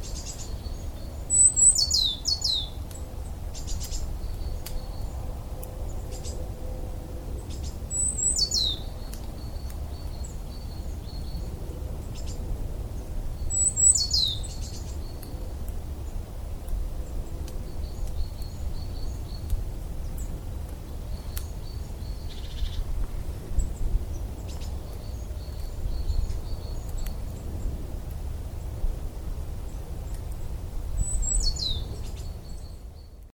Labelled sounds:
Great Tit (Parus major)
- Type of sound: call